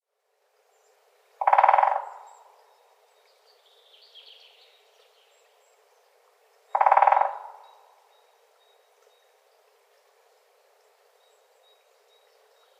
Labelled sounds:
Great Spotted Woodpecker (Dendrocopos major)
- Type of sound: drumming
- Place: Germany Riesewohld, Dithmarschen, Schleswig-Holstein, Germany
- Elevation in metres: 50
- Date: 2008-05-03 10:21